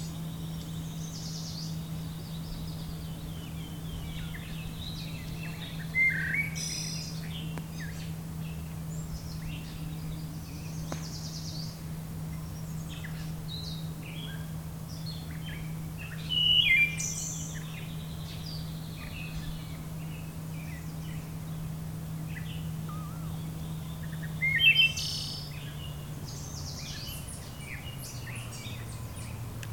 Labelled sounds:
Wood Thrush (Hylocichla mustelina)
- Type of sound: song